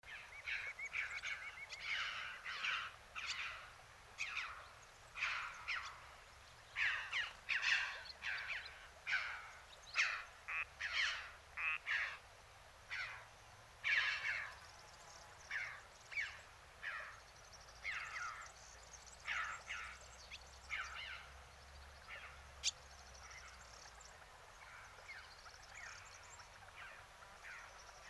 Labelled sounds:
Red-billed Chough (Pyrrhocorax pyrrhocorax)
- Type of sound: flight call
- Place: Alto Guadalquivir (near Villafranca de Córdoba), Córdoba, Andalucía, Spain
- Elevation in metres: 170
- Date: 2018-03-22